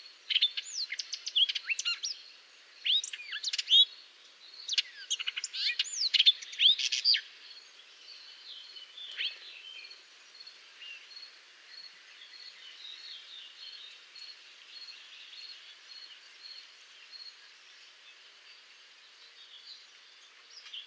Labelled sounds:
Hooded Oriole (Icterus cucullatus)